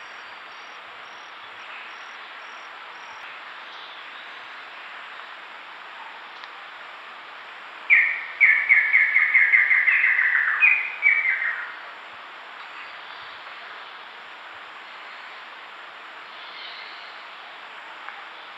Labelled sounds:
White-lined Antbird (Myrmoborus lophotes)
- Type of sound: song